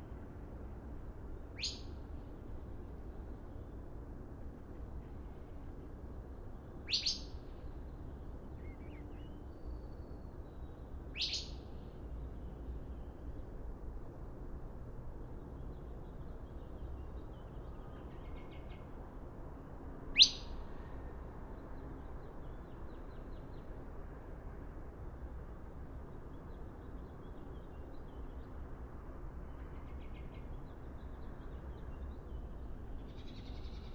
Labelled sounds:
Curve-billed Thrasher (Toxostoma curvirostre)